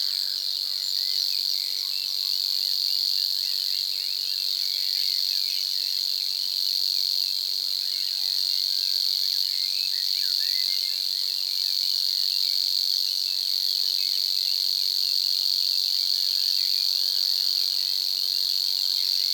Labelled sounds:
Savi's Warbler (Locustella luscinioides)